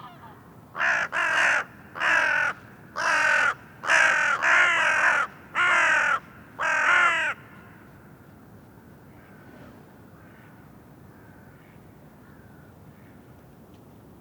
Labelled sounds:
Carrion Crow (Corvus corone)
- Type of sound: call
- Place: Redhouse Reservoir, North Yorkshire, England, United Kingdom
- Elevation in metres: 10
- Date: 2023-11-26 06:30
- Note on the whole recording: birds leaving roost; unmodified recording